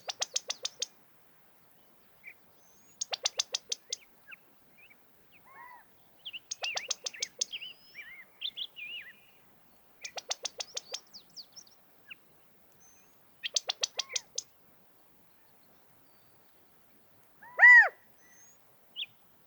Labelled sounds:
California Quail (Callipepla californica)